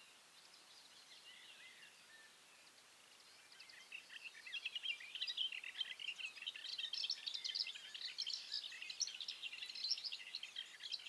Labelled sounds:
Booted Warbler (Iduna caligata)
- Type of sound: song